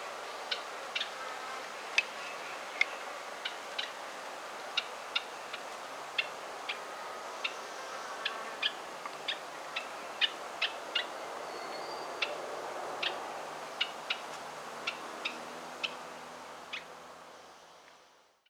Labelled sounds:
Radde's Warbler (Phylloscopus schwarzi)
- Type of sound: call